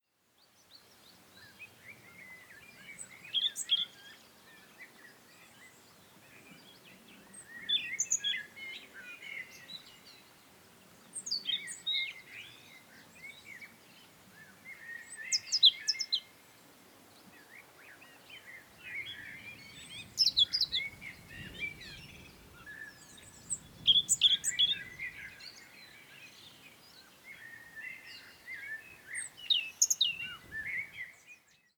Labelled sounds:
European Robin (Erithacus rubecula)
- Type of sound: song
- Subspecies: superbus
- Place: Anaga (near Santa Cruz de Tenerife), Santa Cruz de Tenerife, Canarias, Spain
- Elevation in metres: 850
- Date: 2016-04-13 14:30